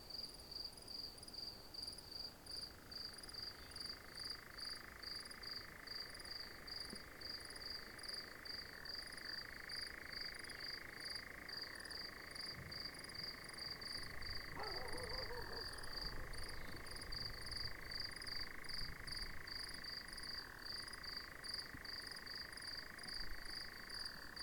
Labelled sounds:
European Nightjar (Caprimulgus europaeus)
- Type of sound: song
- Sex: male
- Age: adult
- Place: Arrondissement de Châteaulin (near Telgruc-sur-Mer), Finistere, Brittany, France
- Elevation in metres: 50
- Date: 2023-06-03 22:50